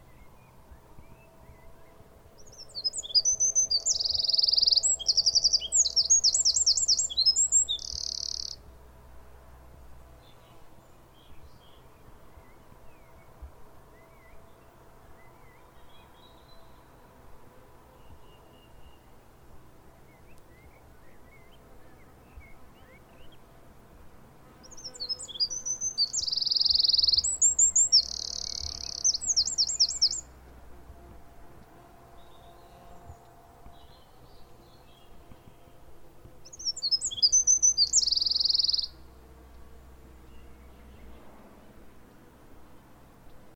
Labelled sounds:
Eurasian Wren (Troglodytes troglodytes)
- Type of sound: song